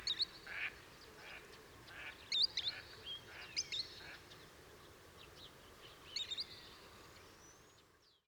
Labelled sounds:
Green Sandpiper (Tringa ochropus)
- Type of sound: flight call
- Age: adult
- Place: Tierra de Pinares (near San Cristóbal de la Vega), Segovia, Castile and León, Spain
- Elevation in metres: 850
- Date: 2022-03-18 14:00
- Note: Bird flying from the shore of the lagoon